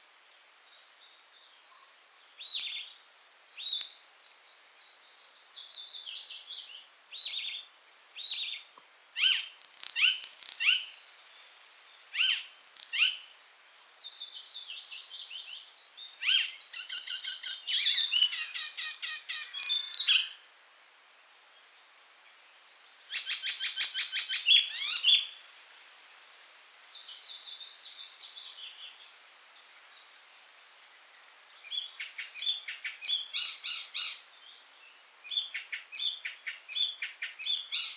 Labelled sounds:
Icterine Warbler (Hippolais icterina)